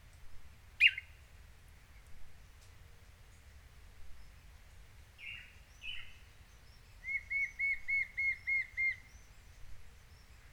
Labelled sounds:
White-shouldered Fire-eye (Pyriglena leucoptera)
- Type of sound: song